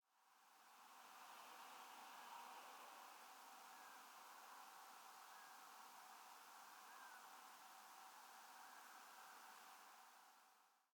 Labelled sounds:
Great Spotted Cuckoo (Clamator glandarius)
- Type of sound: nocturnal flight call
- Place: Panazol, Haute-Vienne, Nouvelle-Aquitaine, France
- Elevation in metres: 300
- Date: 2022-04-17 00:20
- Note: Possible Clamator glandarius ?